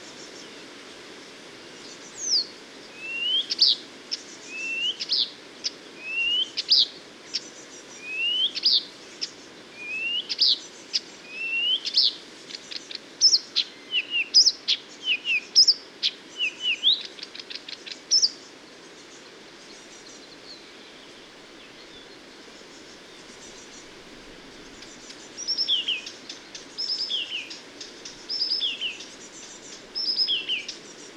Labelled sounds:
Blyth's Reed Warbler (Acrocephalus dumetorum)
- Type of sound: song